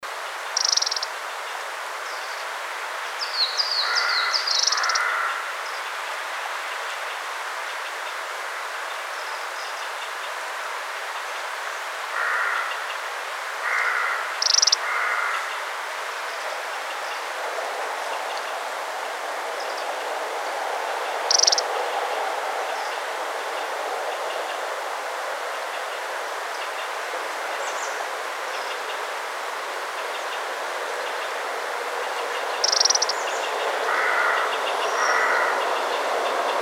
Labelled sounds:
Rufous-breasted Accentor (Prunella strophiata)
- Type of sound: call
- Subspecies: strophiata
- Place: Aura, Bumthang, Bhutan
- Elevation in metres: 3400
- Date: 2019-11-12 10:15